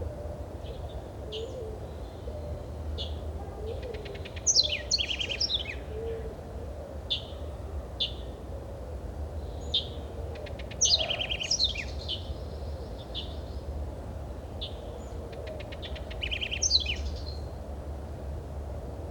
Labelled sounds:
House Wren (Troglodytes aedon)
- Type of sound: song